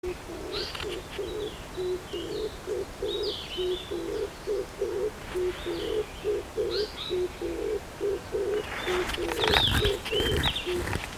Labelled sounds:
Oriental Turtle Dove (Streptopelia orientalis)
- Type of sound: song
- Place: Vadimovka, Chernigovskiy rayon, Primorskiy kray, Russian Federation
- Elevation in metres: 70
- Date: 2016-06-24 08:30